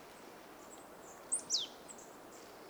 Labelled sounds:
Marsh Tit (Poecile palustris)
- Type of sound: call
- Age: adult
- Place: Gmina Góra (near Radosław), Góra County, Lower Silesian Voivodeship, Poland
- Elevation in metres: 90
- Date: 2023-01-22 10:37
- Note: Edge of coniferous forest adjacent to meadows. Bird foraging on pine. The same bird as on XC779729. No edit